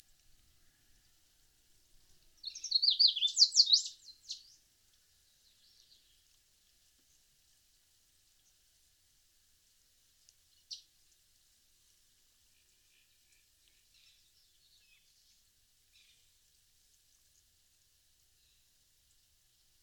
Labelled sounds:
Mangrove Warbler (Setophaga petechia)
- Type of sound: song
- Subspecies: rhizophorae
- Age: adult
- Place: Ahome, Sinaloa, Mexico
- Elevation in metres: 0
- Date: 2020-06-23 10:30